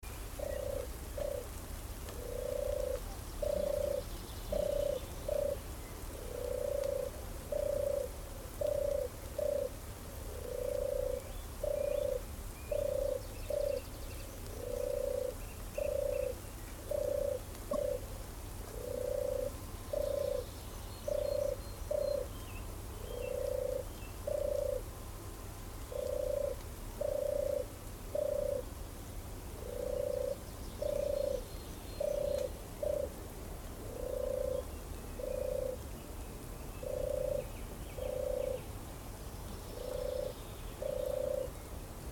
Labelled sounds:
European Turtle Dove (Streptopelia turtur)
- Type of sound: song
- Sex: male
- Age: adult
- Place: Kiskőrös, Nyulas, Hungary
- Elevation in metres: 90
- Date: 2023-06-16 10:00
- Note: In the pouring rain